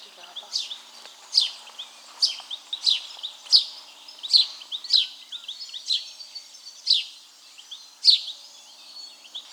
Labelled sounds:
Eurasian Tree Sparrow (Passer montanus)
- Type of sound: call
- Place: El Condado (near Almonte), Huelva, Andalucía, Spain
- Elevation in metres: 0
- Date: 2018-05-05 09:00